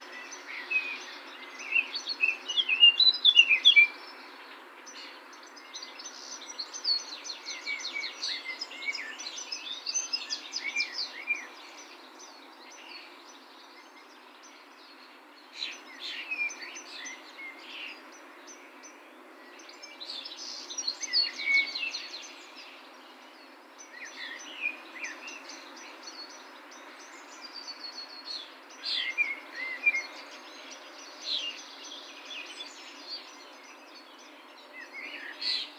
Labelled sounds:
European Goldfinch (Carduelis carduelis)
- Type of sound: call, song
- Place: Bobingen / Schwettinger -in Bayern, Germany
- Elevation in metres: 516
- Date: 2021-05-10